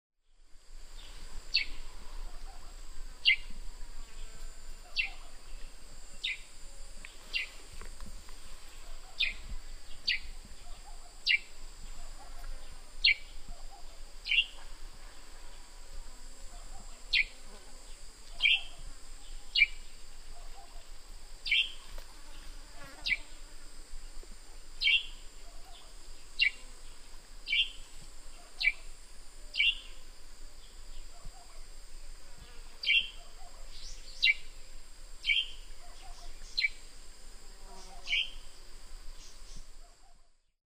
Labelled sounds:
Northern Grey-headed Sparrow (Passer griseus)